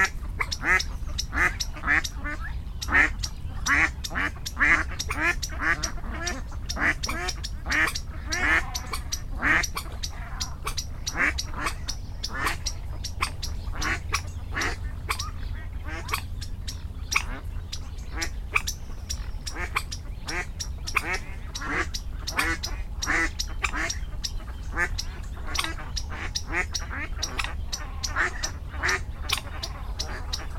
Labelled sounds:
Mallard (Anas platyrhynchos)
- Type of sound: alarm call